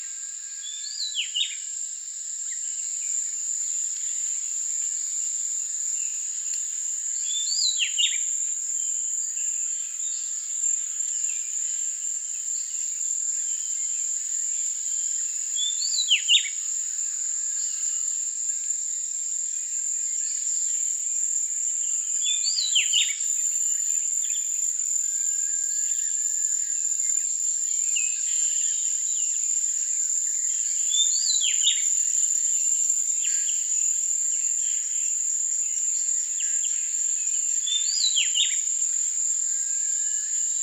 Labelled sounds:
Happy Wren (Pheugopedius felix)
- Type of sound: flight call
- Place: ecoturística las Ninfas La Crucecita, Santa María Huatulco, Oaxaca, Mexico
- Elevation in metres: 30
- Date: 2023-05-18 05:44